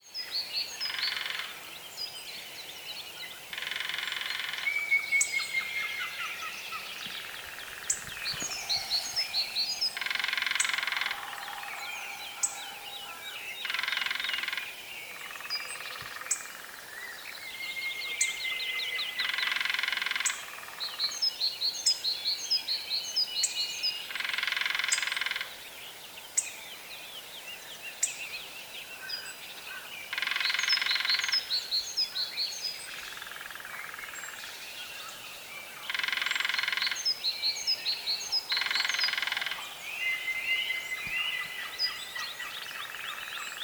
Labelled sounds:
Lesser Spotted Woodpecker (Dryobates minor)
- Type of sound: drumming
- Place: Groß-Gerau (near Mörfelden-Walldorf), Darmstadt, Hessen, Germany
- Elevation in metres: 100
- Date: 2021-02-21 08:00